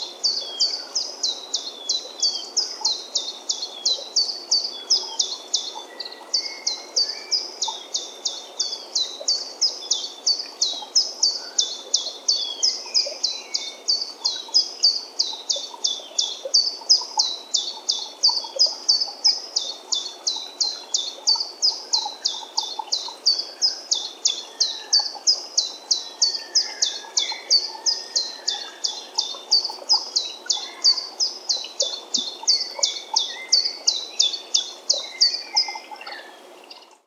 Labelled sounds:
Common Chiffchaff (Phylloscopus collybita)
- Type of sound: song